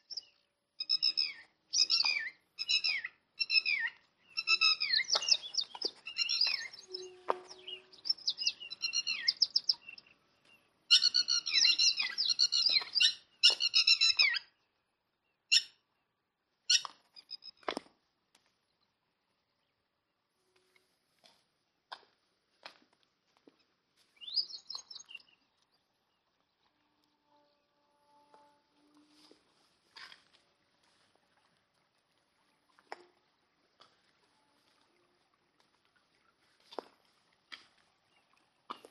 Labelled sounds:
Red-wattled Lapwing (Vanellus indicus)
- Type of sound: alarm call
- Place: Pimprisekam, Jalgaon, Maharashtra, India
- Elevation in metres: 190
- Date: 2017-03-04